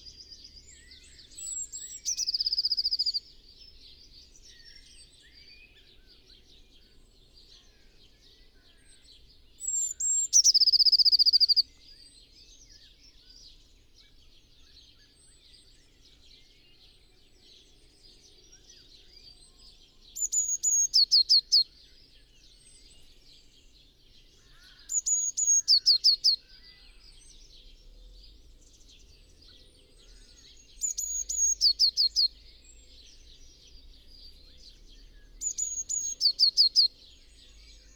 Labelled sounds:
Eurasian Blue Tit (Cyanistes caeruleus)